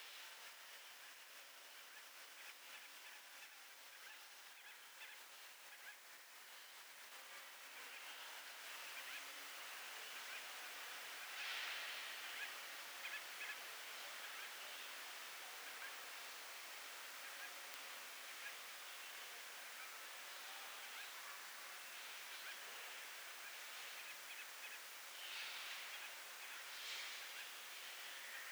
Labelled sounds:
Gull-billed Tern (Gelochelidon nilotica)
- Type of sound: nocturnal flight call
- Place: Plaça Vila VNG - Catalunya, Spain
- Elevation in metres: 20
- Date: 2023-05-03 23:30